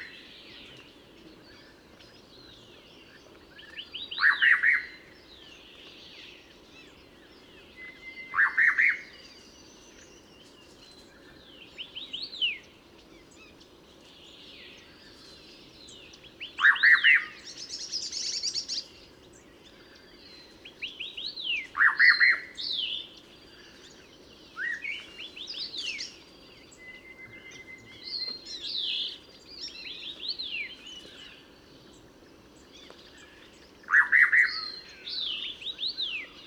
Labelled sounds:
Taiwan Scimitar Babbler (Pomatorhinus musicus)
- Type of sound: song